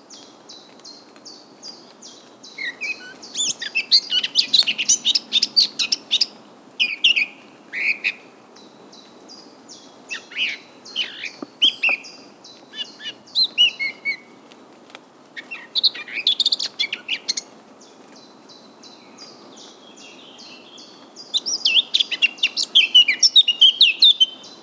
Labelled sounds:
Eurasian Blackcap (Sylvia atricapilla)
- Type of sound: song